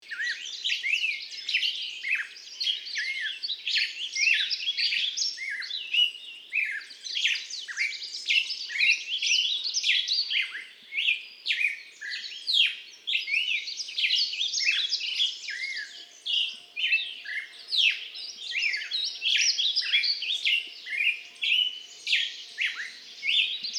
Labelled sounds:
Black-headed Grosbeak (Pheucticus melanocephalus)
- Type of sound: song
- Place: Garberville, Humboldt County, California, United States
- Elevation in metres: 160
- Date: 2014-05-17 06:00